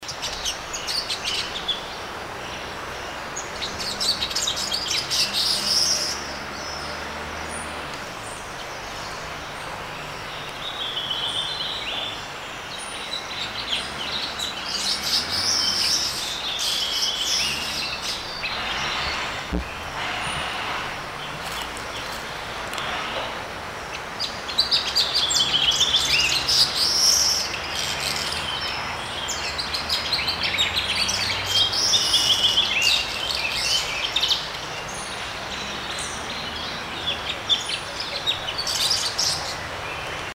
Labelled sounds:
Village Weaver (Ploceus cucullatus)
- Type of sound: call, song
- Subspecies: cucullatus
- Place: Limbe Botanical Garden, Limbe, Cameroon
- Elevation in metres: 0
- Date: 2012-04-07
- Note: Several birds around a colony